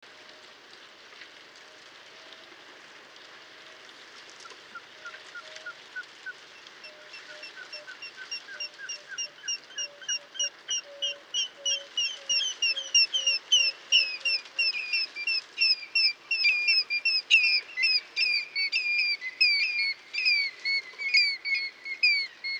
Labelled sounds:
African Grey Hornbill (Lophoceros nasutus)
- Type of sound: song
- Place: Fatick, Fatick, Senegal
- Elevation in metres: 0
- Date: 2007-01-31 15:30